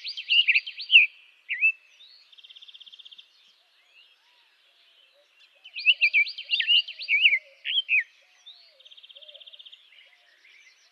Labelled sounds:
Summer Tanager (Piranga rubra)
- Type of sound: song